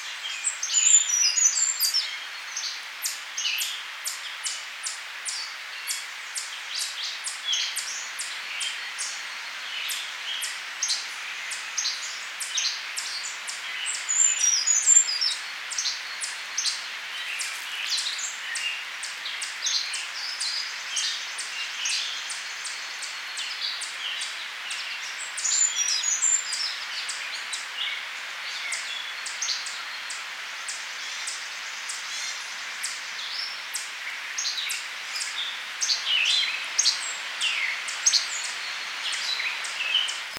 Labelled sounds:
Brown Creeper (Certhia americana)
- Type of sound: song